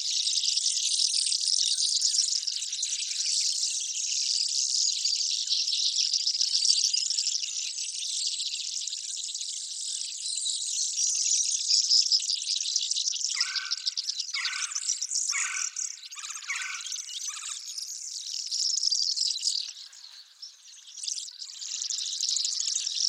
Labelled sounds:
Brewer's Sparrow (Spizella breweri)